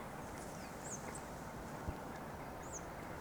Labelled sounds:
Hawfinch (Coccothraustes coccothraustes)
- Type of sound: flight call
- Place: Berlare, Oost-Vlaanderen, Vlaanderen, Belgium
- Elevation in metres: 0
- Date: 2017-10-15 09:00